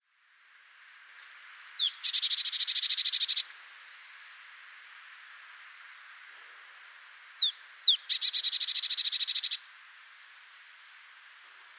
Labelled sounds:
Marsh Tit (Poecile palustris)
- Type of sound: alarm call
- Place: Deurningen, Oldenzaal, Overijssel, Netherlands
- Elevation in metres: 30
- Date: 2015-12-31 09:00